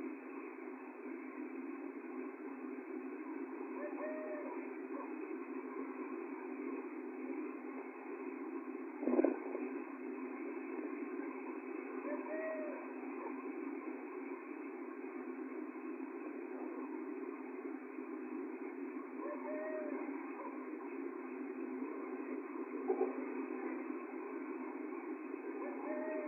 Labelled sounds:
Eurasian Collared Dove (Streptopelia decaocto)
- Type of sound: song